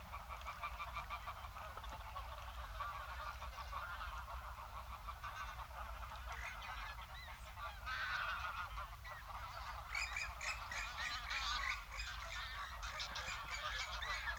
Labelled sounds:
Greylag Goose (Anser anser)